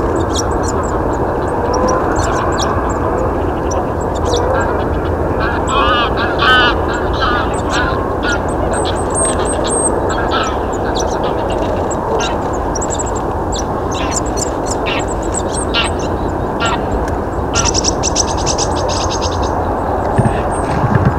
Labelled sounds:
Eurasian Blue Tit (Cyanistes caeruleus)
- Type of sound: call